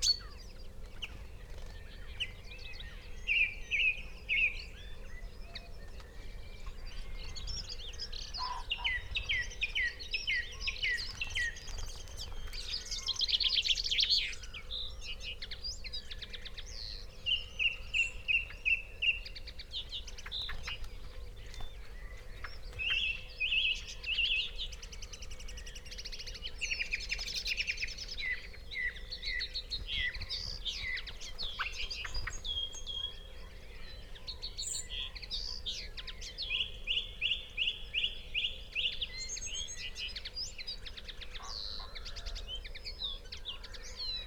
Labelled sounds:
Song Thrush (Turdus philomelos)
- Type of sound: song